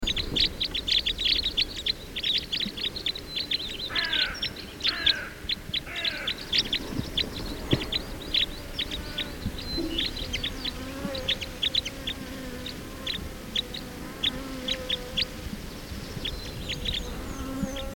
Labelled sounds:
Red Crossbill (Loxia curvirostra)
- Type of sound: flight call
- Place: NP Kandinsky Lakes, Khanty-Mansiyskiy Autonomous Okrug, Russia, Russian Federation
- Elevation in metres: 100
- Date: 2009-06-19 05:34
- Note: Birds not seen, pine forest